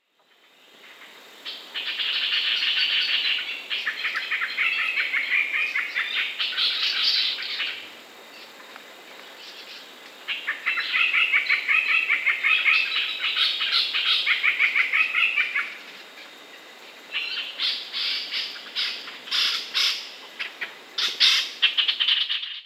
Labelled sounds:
Ochraceous Bulbul (Alophoixus ochraceus)
- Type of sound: call
- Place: Trail to Krung Ching Waterfall, Khao Luang National Park, Thailand
- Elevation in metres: 300
- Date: 2016-04-20 08:00